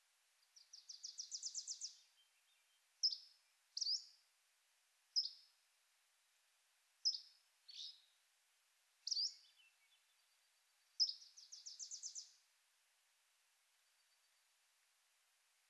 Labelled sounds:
American Dusky Flycatcher (Empidonax oberholseri)
- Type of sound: song